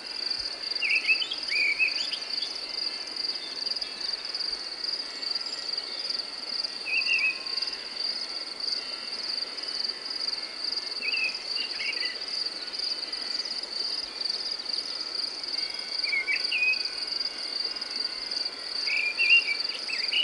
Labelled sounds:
Mistle Thrush (Turdus viscivorus)
- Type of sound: song